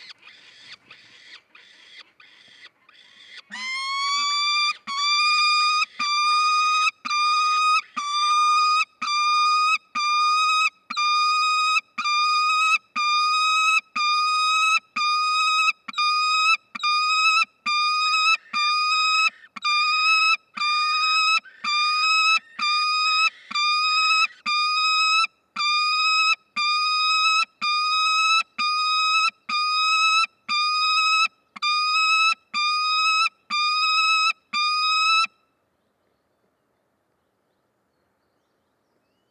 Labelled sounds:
Peregrine Falcon (Falco peregrinus)
- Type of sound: call